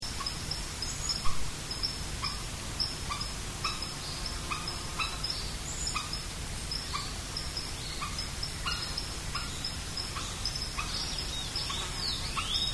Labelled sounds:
Slaty-breasted Wood Rail (Aramides saracura)
- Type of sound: call
- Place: Parque do Zizo, Sao Paulo State, Brazil
- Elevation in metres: 630
- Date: 2005-11-22 17:30
- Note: parents making distress calls, while we're looking at a chick in the hand that was found in a puddle